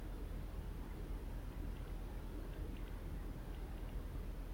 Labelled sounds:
Common Quail (Coturnix coturnix)
- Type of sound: nocturnal flight call
- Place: Radenac, Morbihan, Bretagne, France
- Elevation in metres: 100
- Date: 2020-08-04 02:00